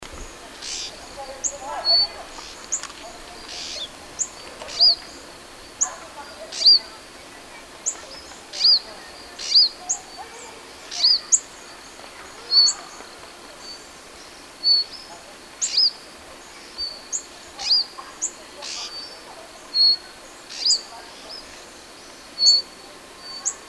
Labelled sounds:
Grey Bush Chat (Saxicola ferreus)
- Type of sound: call
- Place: Tashigang, Trashigang, Bhutan
- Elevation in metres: 800
- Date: 2012-11-19 17:00
- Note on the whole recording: One of three birds calling at the edge of an agricultural field